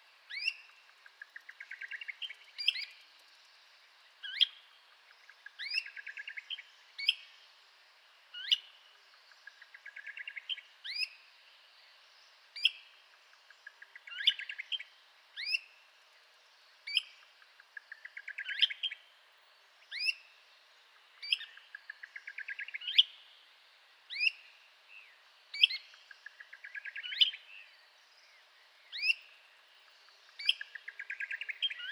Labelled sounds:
Nutting's Flycatcher (Myiarchus nuttingi)
- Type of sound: dawn song